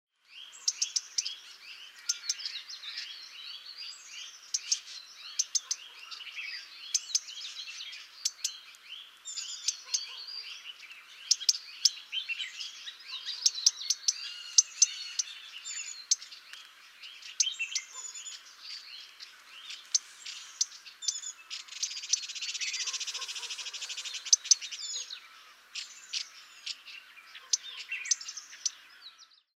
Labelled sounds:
Slaty-blue Flycatcher (Ficedula tricolor)
- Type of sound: call
- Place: Sattal, Nainital, Uttarakhand, India
- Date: 2019-04-14 06:30
- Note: Calle of female bird